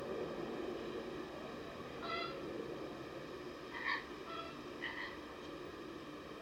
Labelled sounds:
Greater Flamingo (Phoenicopterus roseus)
- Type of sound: nocturnal flight call
- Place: Plaça Vila VNG - Catalunya, Spain
- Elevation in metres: 20
- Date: 2021-03-12 21:45